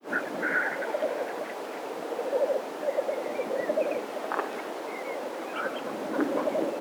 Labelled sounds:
Black Grouse (Lyrurus tetrix)
- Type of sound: song
- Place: Rhön-Grabfeld (near Oberelsbach), Lower Franconia, Bavaria, Germany
- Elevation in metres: 850
- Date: 2022-04-17 06:30
- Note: inaccurate position for protection